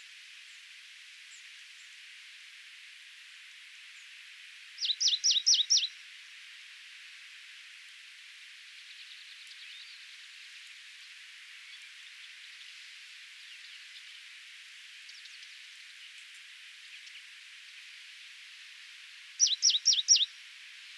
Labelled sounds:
Dusky Warbler (Phylloscopus fuscatus)
- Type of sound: song